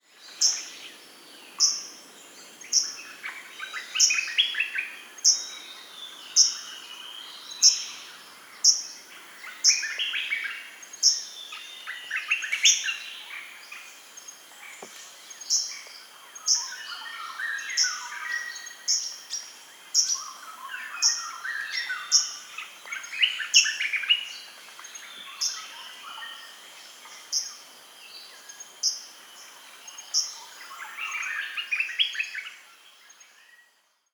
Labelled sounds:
Arctic Warbler (Phylloscopus borealis)
- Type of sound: call
- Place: Ketam Mangroves, Pulau Ubin, Singapore
- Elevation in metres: 10
- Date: 2021-02-06 08:30